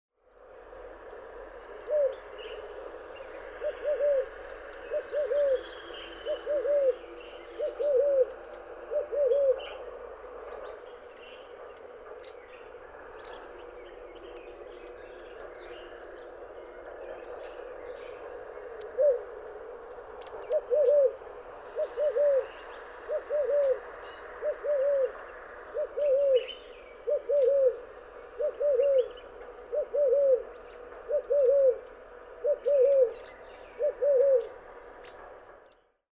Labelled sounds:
Mourning Collared Dove (Streptopelia decipiens)